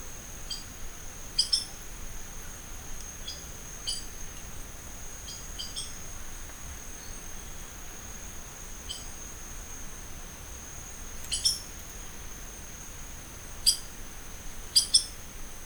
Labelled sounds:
Blue-black Grosbeak (Cyanoloxia cyanoides)
- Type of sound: call